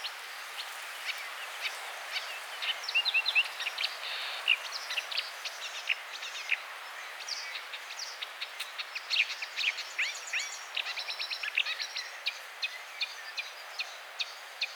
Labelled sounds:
Marsh Warbler (Acrocephalus palustris)
- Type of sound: song